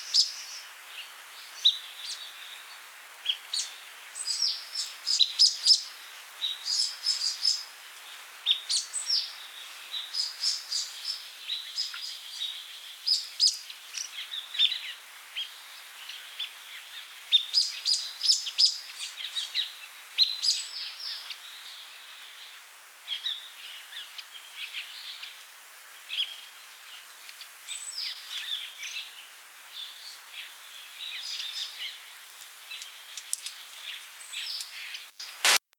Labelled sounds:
Bar-throated Minla (Actinodura strigula)
- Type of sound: call